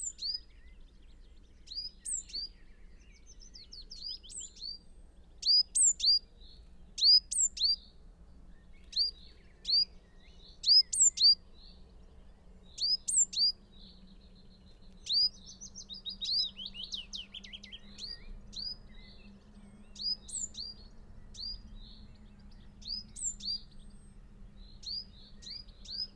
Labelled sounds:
Coal Tit (Periparus ater)
- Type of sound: call